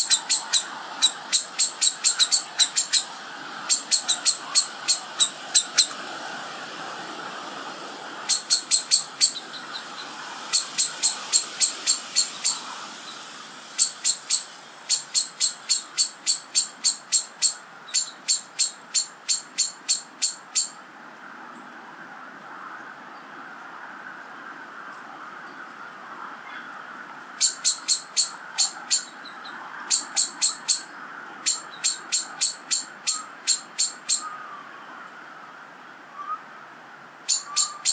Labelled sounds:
Common Blackbird (Turdus merula)